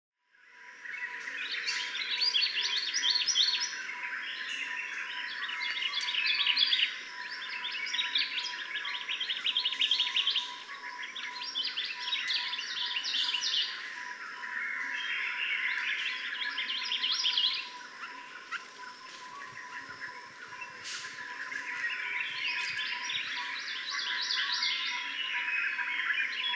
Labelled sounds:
Laura's Woodland Warbler (Phylloscopus laurae)